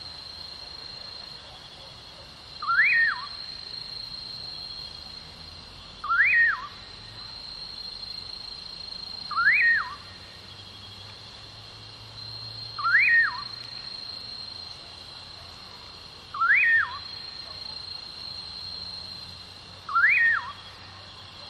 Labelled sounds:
Pauraque (Nyctidromus albicollis)
- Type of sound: canto variado